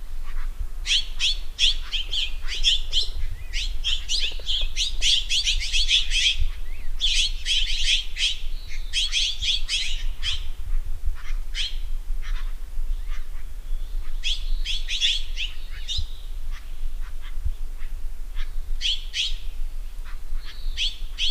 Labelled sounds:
Mexican Jay (Aphelocoma wollweberi)
- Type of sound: call